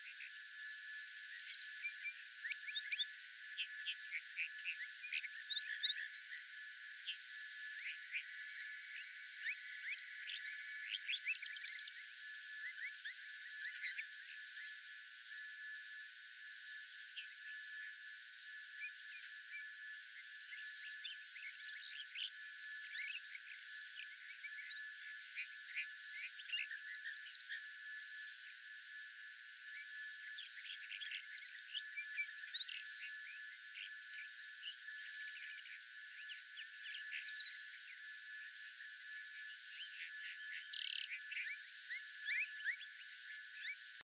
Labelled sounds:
Lark Bunting (Calamospiza melanocorys)